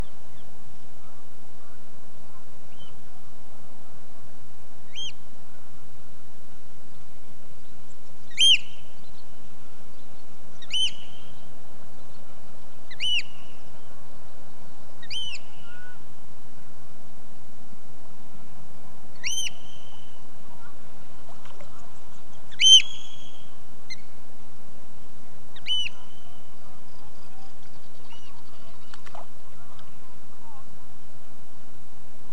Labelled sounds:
Eurasian Oystercatcher (Haematopus ostralegus)
- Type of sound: nocturnal flight call
- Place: Derrynafinnia, County Cork, Ireland
- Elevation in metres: 0
- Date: 2021-07-10 00:00